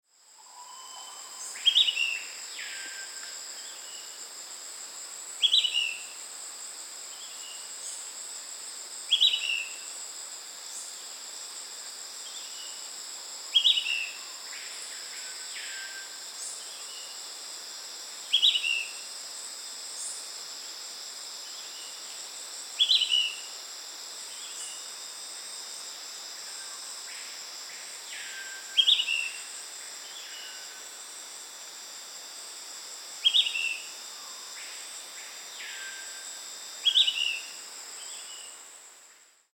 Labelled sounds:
Tiny Tyrant-Manakin (Tyranneutes virescens)
- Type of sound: song
- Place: Reserve Naturelle des Nouragues, saut Parare, French Guiana
- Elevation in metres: 60
- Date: 2009-11-05